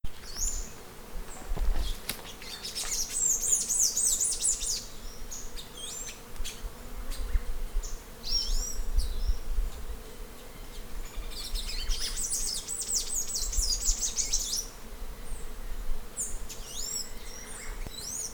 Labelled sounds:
Palm Tanager (Thraupis palmarum)
- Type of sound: call, song
- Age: adult
- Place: Estreito, Maranhão Fazenda Monte pio, Brazil
- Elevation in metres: 240
- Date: 2023-07-09 11:42
- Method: in the hand